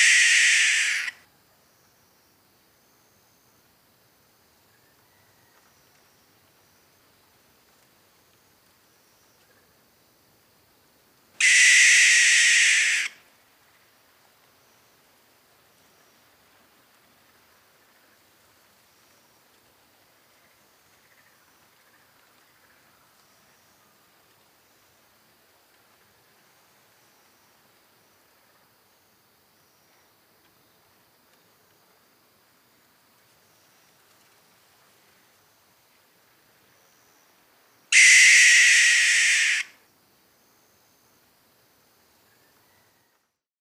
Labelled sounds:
American Barn Owl (Tyto furcata)
- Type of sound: alarm call